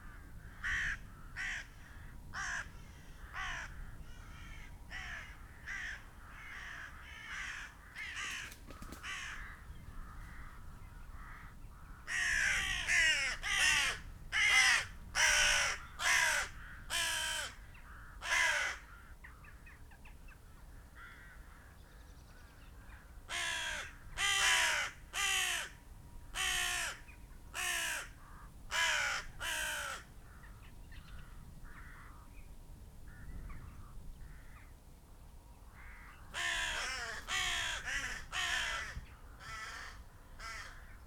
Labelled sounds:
Carrion Crow (Corvus corone)
- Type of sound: call, flight call
- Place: Ryedale District (near Helperthorpe), North Yorkshire, England, United Kingdom
- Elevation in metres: 90
- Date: 2016-12-18 08:14
- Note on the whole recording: Crow calls ... not filtered ... open lavalier mics in hedge row ... background noise